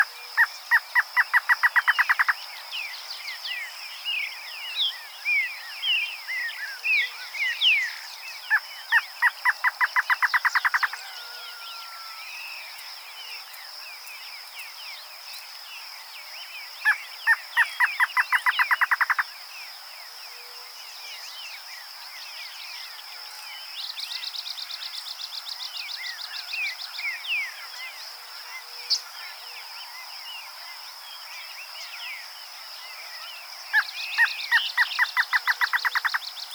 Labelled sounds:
Northern Slaty Antshrike (Thamnophilus punctatus)
- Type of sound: song
- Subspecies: leucogaster
- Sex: male
- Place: Jaen (near San Agustin), Jaén, Cajamarca, Peru
- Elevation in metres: 800
- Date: 2023-12-12 16:00